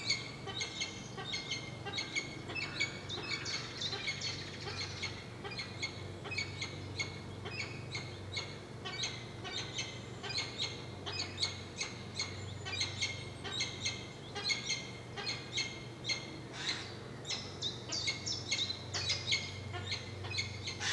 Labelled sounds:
Peregrine Falcon (Falco peregrinus)
- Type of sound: call